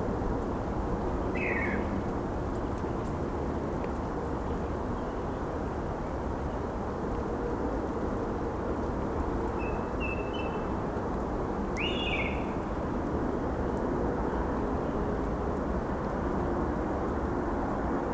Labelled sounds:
Song Thrush (Turdus philomelos)
- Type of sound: song